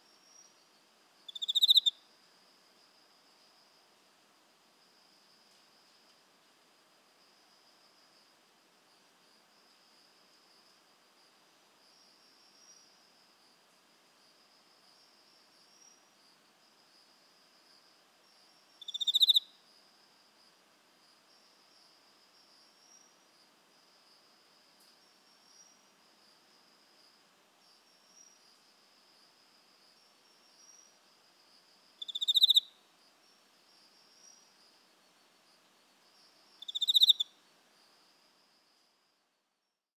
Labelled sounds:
Teleogryllus emma
- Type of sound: calling song